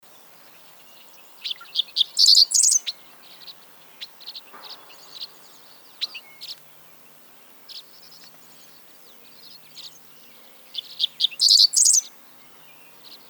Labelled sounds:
Dickcissel (Spiza americana)
- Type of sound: song
- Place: Midewin Tallgrass Prairie, Will County, Illinois, United States
- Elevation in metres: 190
- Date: 2016-06-18 07:34